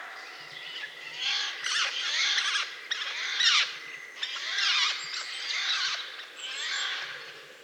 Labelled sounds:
Eurasian Jay (Garrulus glandarius)
- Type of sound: call, imitation, song
- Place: Grande-Rivière Château, Jura, Bourgogne-Franche-Comté, France
- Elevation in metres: 1100
- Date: 2021-04-05 07:00